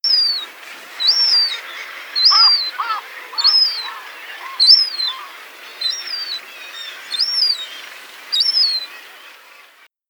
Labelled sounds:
European Herring Gull (Larus argentatus)
- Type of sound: begging call, call, flight call
- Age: adult, juvenile
- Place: Lummenfelsen, Heligoland, Schleswig-Holstein, Germany
- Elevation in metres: 20
- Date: 2021-06-30 15:11
- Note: non fledged juv. on a rock in front of the Lummen cliff, calls from ad. in the background